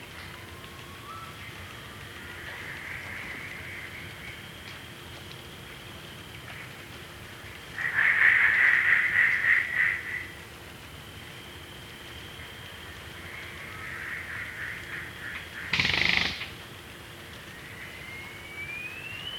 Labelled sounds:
Sickle-winged Guan (Chamaepetes goudotii)
- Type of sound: call